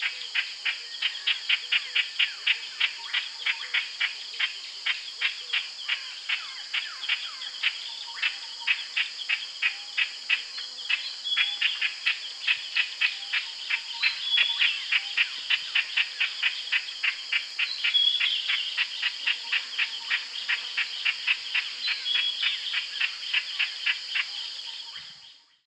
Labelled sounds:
Cabanis's Greenbul (Phyllastrephus cabanisi)
- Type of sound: call